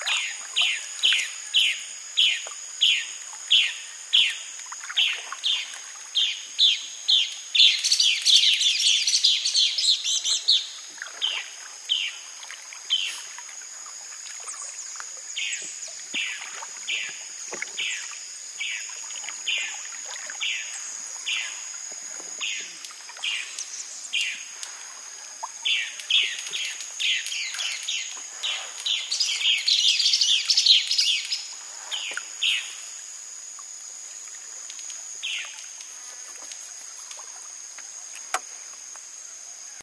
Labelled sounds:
Three-striped Flycatcher (Conopias trivirgatus)
- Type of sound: song